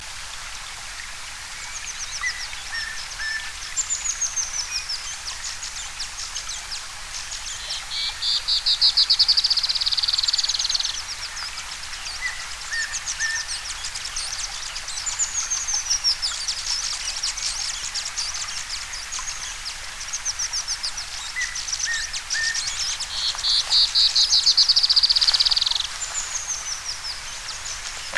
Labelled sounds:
Blue-mantled Thornbill (Chalcostigma stanleyi)
- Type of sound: song
- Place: Papallacta pass, Pichincha, Ecuador
- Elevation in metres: 3000
- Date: 2006-02-12 09:00
- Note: ID certainty 100%. (Archiv. tape 191 side A track 9 seq. A)